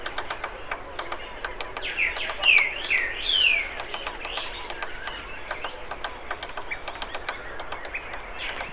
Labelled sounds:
Scaled Piculet (Picumnus squamulatus)
- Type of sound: tapping
- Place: Morrocoy NP, Falcon, Venezuela
- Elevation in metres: 0
- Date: 1997-02-10 07:00
- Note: ID certainty 100%. (Archiv. tape 53 side A track 20 seq. A)